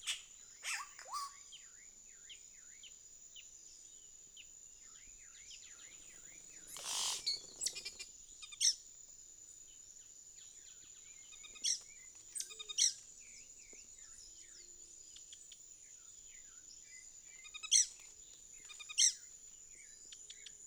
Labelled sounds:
Yellow-rumped Cacique (Cacicus cela)